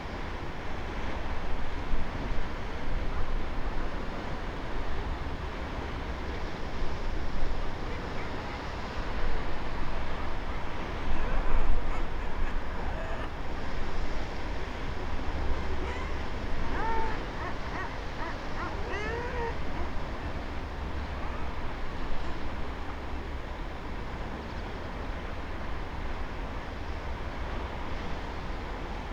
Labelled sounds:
Common Murre (Uria aalge)
- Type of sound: call